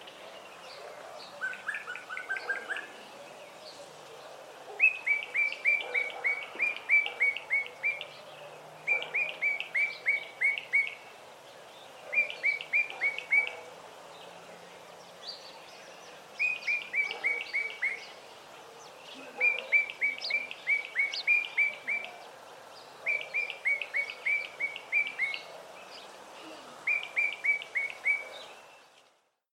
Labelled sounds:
Bokmakierie (Telophorus zeylonus)